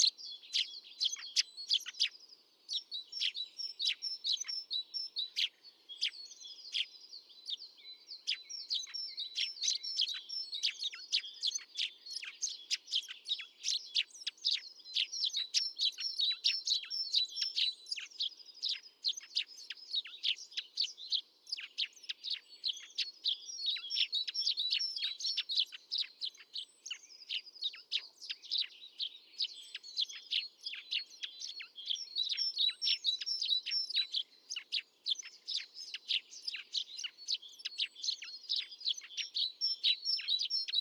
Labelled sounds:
Eurasian Tree Sparrow (Passer montanus)
- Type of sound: song